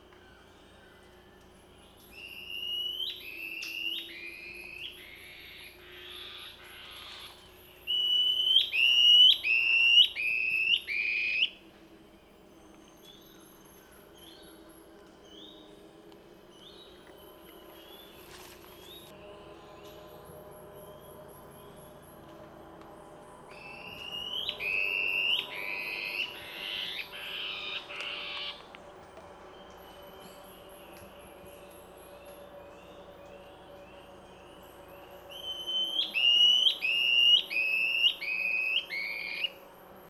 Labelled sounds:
White-throated Antbird (Oneillornis salvini)
- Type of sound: song